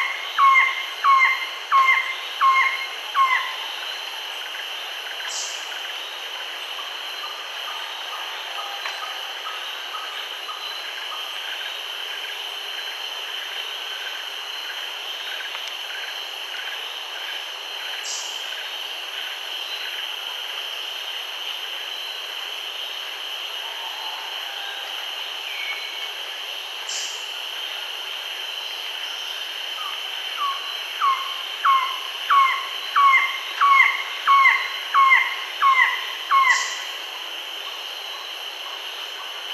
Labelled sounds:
Red-naped Trogon (Harpactes kasumba)
- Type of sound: song